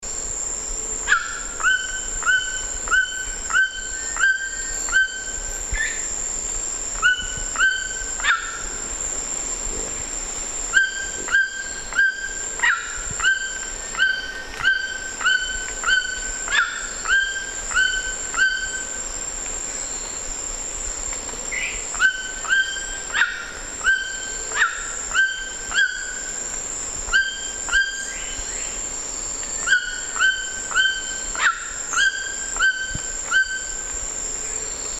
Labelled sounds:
White-throated Toucan (Ramphastos tucanus)
- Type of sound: song
- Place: Porto de Moz, Para, Brazil
- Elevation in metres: 40
- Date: 2012-02-11 08:00